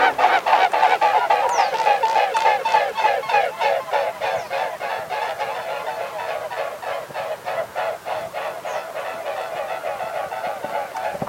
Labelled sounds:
Mute Swan (Cygnus olor)
- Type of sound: flight call, wing noise
- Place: Marais de Remoules (Camargue), Arles, Bouches-du-Rhone, France
- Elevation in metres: 0
- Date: 2017-02-26 08:00